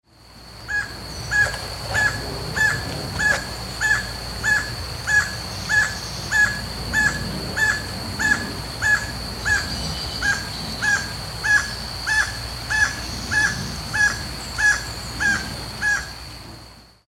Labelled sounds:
Crimson-rumped Toucanet (Aulacorhynchus haematopygus)
- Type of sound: song
- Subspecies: sexnotatus
- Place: Pichincha: Mindo area, Ecuador
- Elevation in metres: 1250